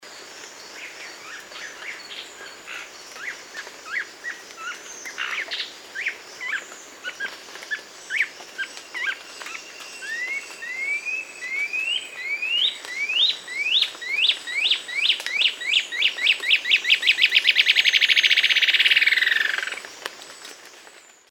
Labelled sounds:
Cinereous Antshrike (Thamnomanes caesius)
- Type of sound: call, song
- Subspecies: hoffmannsi
- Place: Cristalino Jungle Lodge, MT, Brazil
- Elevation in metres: 250
- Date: 2003-11-28 07:01